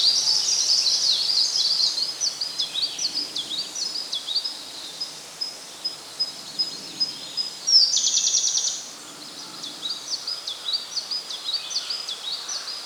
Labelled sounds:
Common Chiffchaff (Phylloscopus collybita)
- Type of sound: song
- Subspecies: tristis
- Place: Slyudyansky District, Buryatia, Russian Federation
- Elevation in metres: 500
- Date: 2019-06-20 05:00